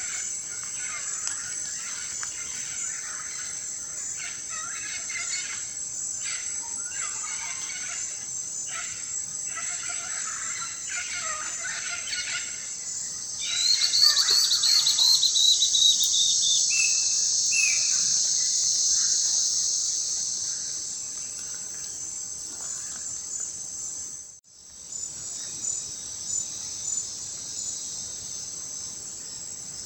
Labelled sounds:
Spotted Antbird (Hylophylax naevioides)
- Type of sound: song